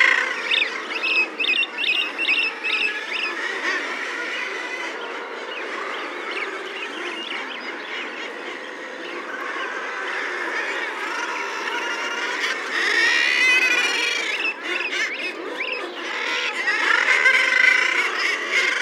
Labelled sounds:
Common Murre (Uria aalge)
- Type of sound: call